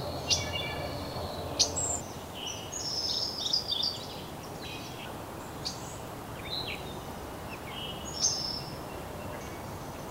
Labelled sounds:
Mourning Warbler (Geothlypis philadelphia)